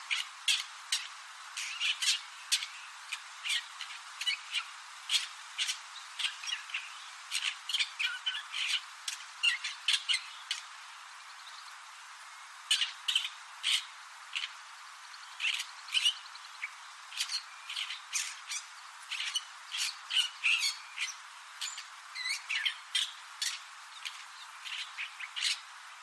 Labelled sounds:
Fork-tailed Drongo (Dicrurus adsimilis)
- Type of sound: song